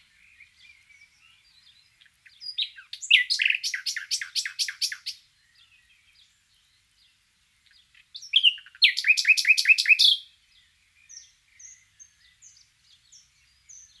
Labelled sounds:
Common Nightingale (Luscinia megarhynchos)
- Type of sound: song